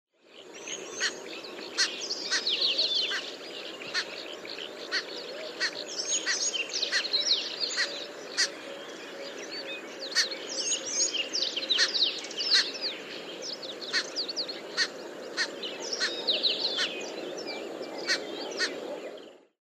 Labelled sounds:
Arrow-marked Babbler (Turdoides jardineii)
- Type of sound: call
- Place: Cheetah Inn area, Hoedspruit, Limpopo, South Africa
- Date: 2013-02-12 07:00